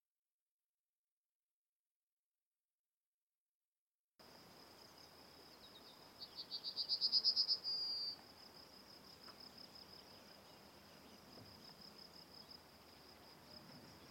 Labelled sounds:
Yellowhammer (Emberiza citrinella)
- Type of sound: song